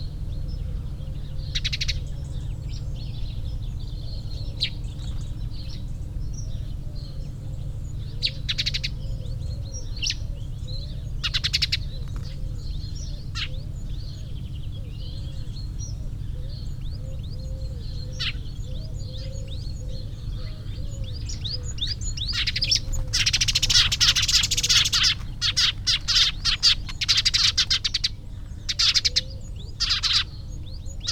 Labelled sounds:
Eurasian Tree Sparrow (Passer montanus)
- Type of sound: call